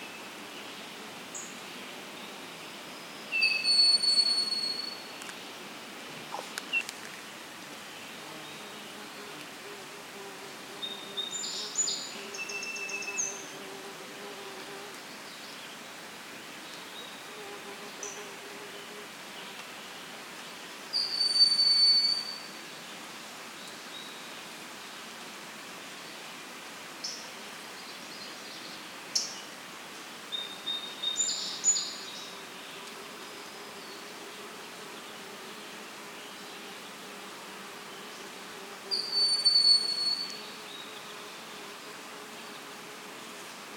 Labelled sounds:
Broad-winged Hawk (Buteo platypterus)
- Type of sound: call